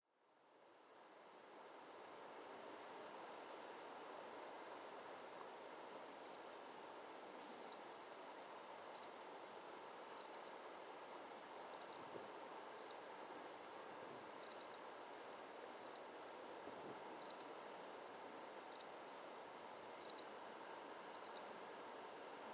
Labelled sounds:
White Wagtail (Motacilla alba)
- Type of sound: call, flight call
- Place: Landsort, Nynäshamn Municipality, Stockholms län, Sweden
- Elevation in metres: 10
- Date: 2022-10-02 07:00
- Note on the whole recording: Flight call from migrants